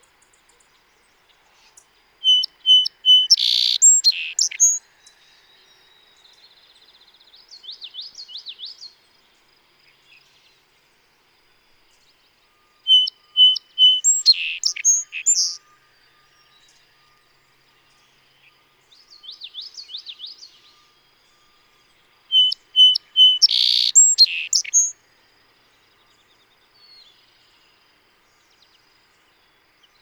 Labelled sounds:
Song Sparrow (Melospiza melodia)
- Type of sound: song